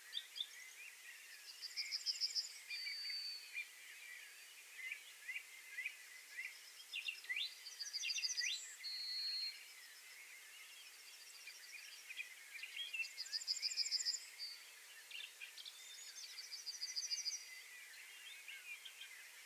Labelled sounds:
Yellowhammer (Emberiza citrinella)
- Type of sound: song